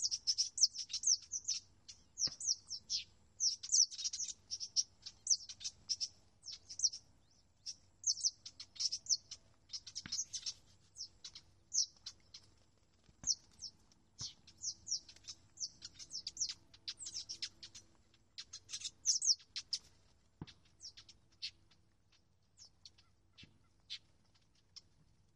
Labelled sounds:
Black-headed Weaver (Ploceus melanocephalus)